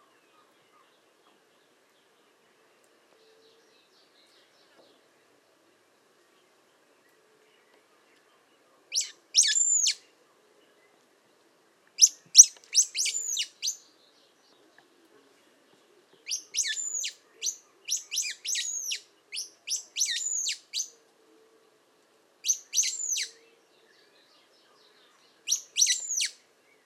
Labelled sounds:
Sulphur-bellied Flycatcher (Myiodynastes luteiventris)
- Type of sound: call